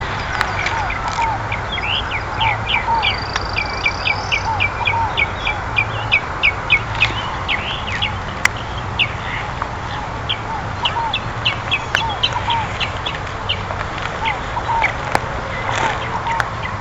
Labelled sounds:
Tropical Mockingbird (Mimus gilvus)
- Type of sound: call
- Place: Jiménez, Lara, Venezuela
- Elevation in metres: 700
- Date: 2011-03-17 08:30